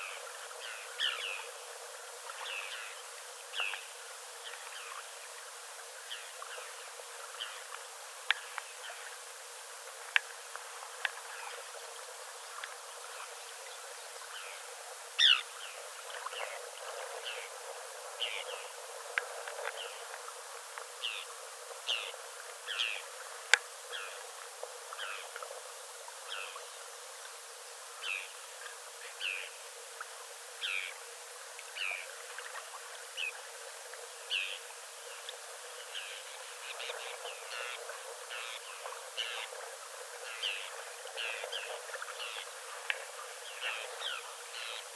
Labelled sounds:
Forster's Tern (Sterna forsteri)
- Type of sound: call